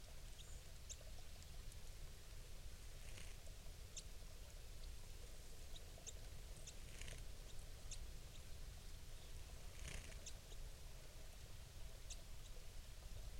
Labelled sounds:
Red Crossbill (Loxia curvirostra)
- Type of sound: call